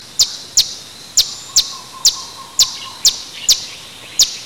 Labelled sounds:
Rufous-capped Brushfinch (Atlapetes pileatus)
- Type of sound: call
- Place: Cola de Caballo area, Nuevo Leon, Mexico
- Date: 2000-05-29 09:00
- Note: ID certainty 100%. (Archiv. tape 101 side A track 22 seq. A)